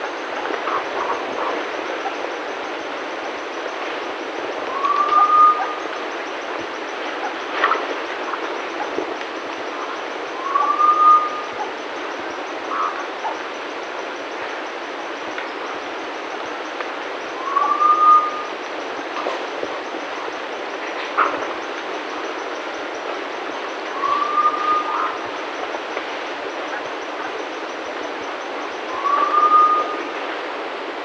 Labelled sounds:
Hill Partridge (Arborophila torqueola)
- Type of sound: call, song
- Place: Sunderview, Eaglenest, Arunachal Pradesh, India
- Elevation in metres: 2500
- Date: 2024-02-23 08:00